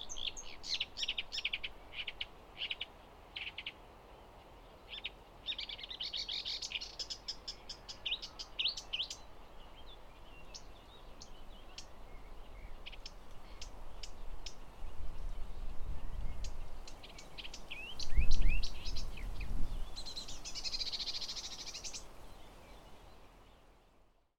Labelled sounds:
Marsh Warbler (Acrocephalus palustris)